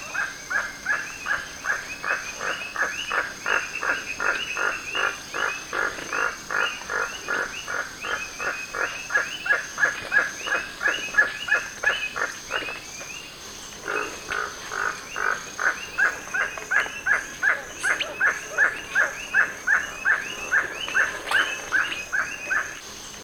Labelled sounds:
Blue-throated Toucanet (Aulacorhynchus caeruleogularis)
- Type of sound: song